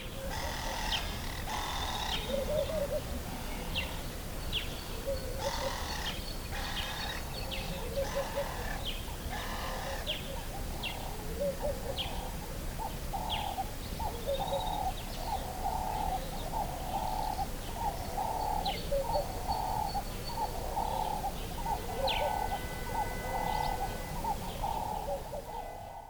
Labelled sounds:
Ring-necked Dove (Streptopelia capicola)
- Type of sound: call, song
- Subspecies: tropica
- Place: Malealea area, Mafeteng, Lesotho
- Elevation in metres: 1800
- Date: 2014-02-23 07:30